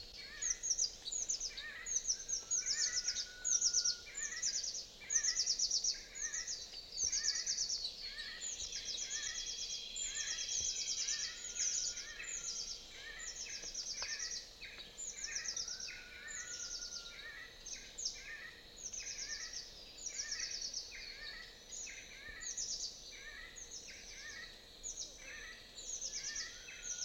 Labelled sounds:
Chestnut-capped Flycatcher (Erythrocercus mccallii)
- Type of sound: song
- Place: Mbendjele Baka Forest, Congo (Brazzaville)
- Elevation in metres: 400
- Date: 1994-11-22 11:46